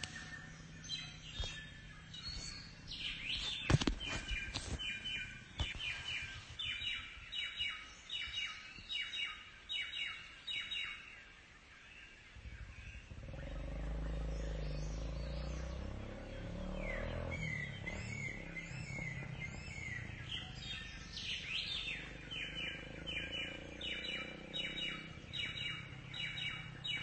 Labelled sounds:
Bare-throated Whistler (Pachycephala nudigula)
- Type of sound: song